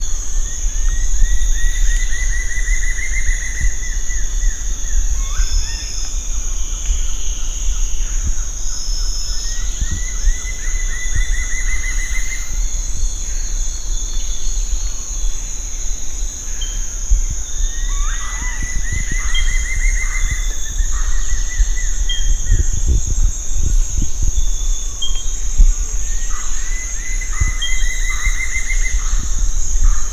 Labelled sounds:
Curve-billed Scythebill (Campylorhamphus procurvoides)
- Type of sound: song
- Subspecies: gyldenstolpei
- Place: Careiro, Br 319 km 158, Tupana Lodge, Brazil
- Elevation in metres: 50
- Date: 2009-09-29
- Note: Bird collected and accessed in the Museu Paraense Emílio Goeldi bird collection under number 68870 (study skin)